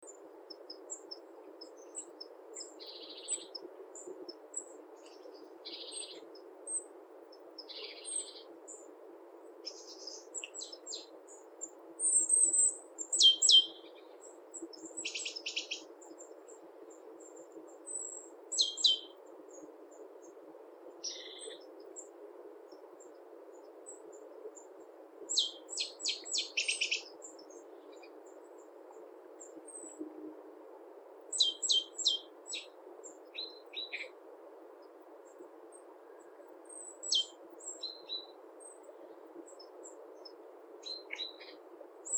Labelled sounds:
Great Tit (Parus major)
- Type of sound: call, song
- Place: Augsburg, Siebenbrunn-Süd north, Germany
- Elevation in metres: 500
- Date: 2017-09-29 07:30